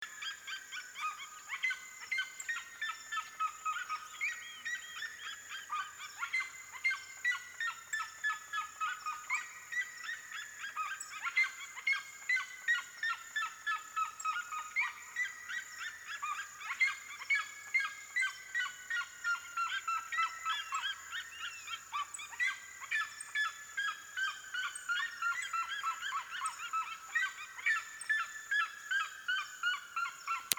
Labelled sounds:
Red-legged Seriema (Cariama cristata)
- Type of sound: song
- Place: Bonito, MS. Serra da Bodoquena, Brazil
- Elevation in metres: 340
- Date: 2012-10-05 08:30